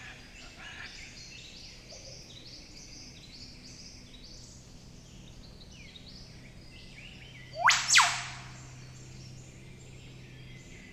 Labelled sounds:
Eastern Whipbird (Psophodes olivaceus)
- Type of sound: call